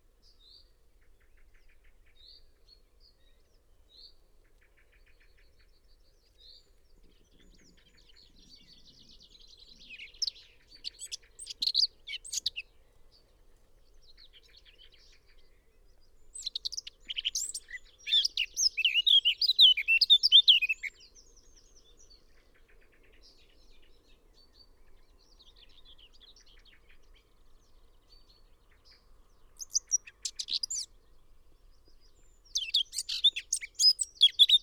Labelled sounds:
Eurasian Blackcap (Sylvia atricapilla)
- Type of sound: song